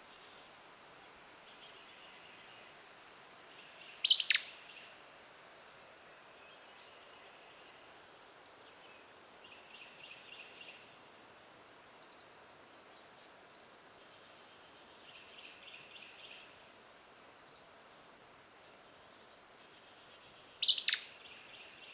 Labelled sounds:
Acadian Flycatcher (Empidonax virescens)